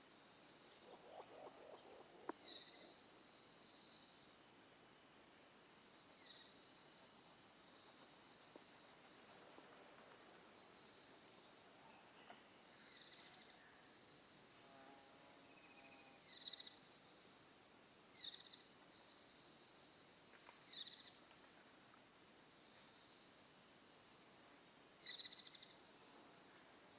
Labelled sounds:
Crested White-eye (Heleia dohertyi)
- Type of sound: call